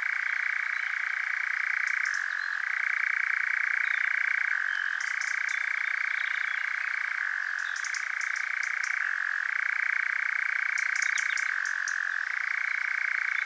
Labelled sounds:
European Nightjar (Caprimulgus europaeus)
- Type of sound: song